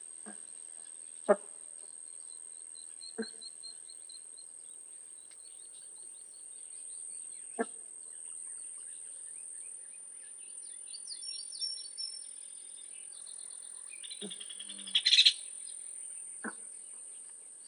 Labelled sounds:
Great-tailed Grackle (Quiscalus mexicanus)